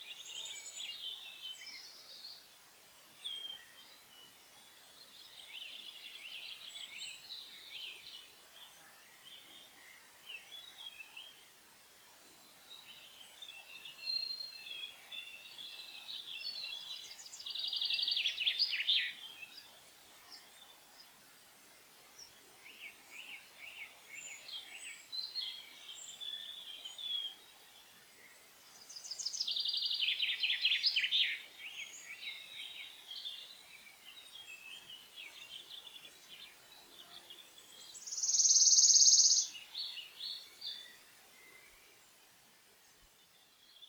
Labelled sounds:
Wood Warbler (Phylloscopus sibilatrix)